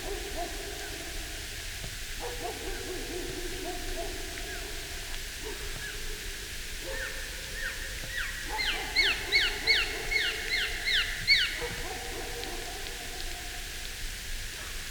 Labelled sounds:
Eurasian Pygmy Owl (Glaucidium passerinum)
- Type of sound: song
- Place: Östervålaområdet, Uppland, Sweden
- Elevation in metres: 60
- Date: 2021-03-15 18:34